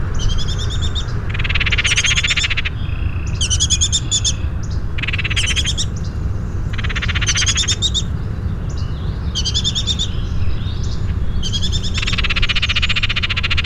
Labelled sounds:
Baltimore Oriole (Icterus galbula)
- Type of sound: begging call, call, traffic noise
- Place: Ford River Township (near Ford River), Delta County, Michigan, United States
- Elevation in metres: 180
- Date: 2022-06-24 10:00